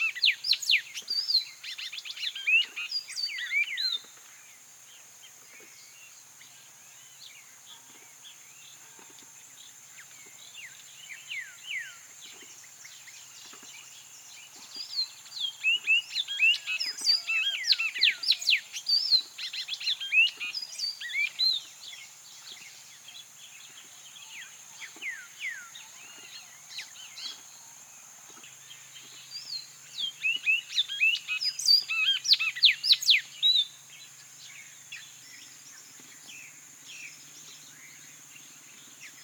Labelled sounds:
Large-billed Seed Finch (Sporophila crassirostris)
- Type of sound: song